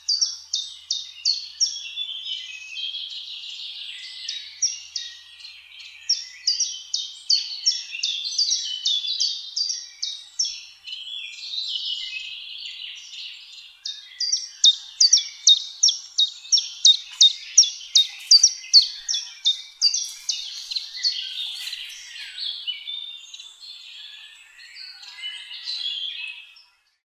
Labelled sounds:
Common Chiffchaff (Phylloscopus collybita)
- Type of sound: song